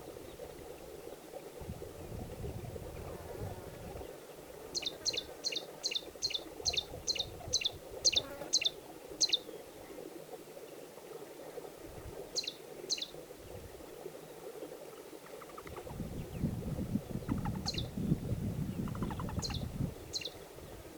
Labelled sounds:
Cetti's Warbler (Cettia cetti)
- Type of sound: song